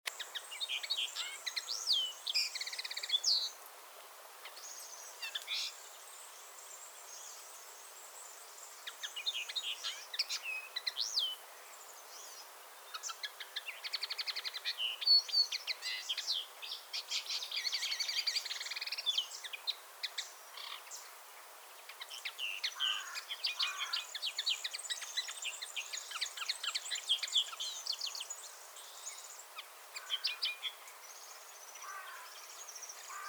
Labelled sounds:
Common Linnet (Linaria cannabina)
- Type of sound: song
- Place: Montargil, Ponte de Sor, Portalegre, Portugal
- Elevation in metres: 80
- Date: 2014-03-12 12:00
- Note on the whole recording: Habitat: Salix sp